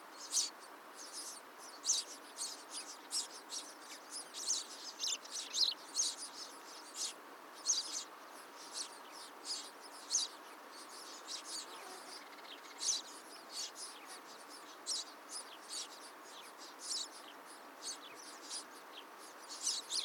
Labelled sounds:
Spanish Sparrow (Passer hispaniolensis)